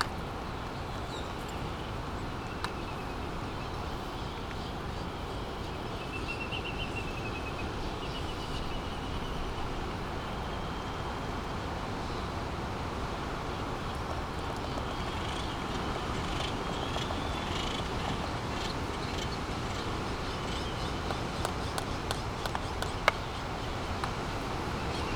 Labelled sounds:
Laysan Albatross (Phoebastria immutabilis)
- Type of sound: display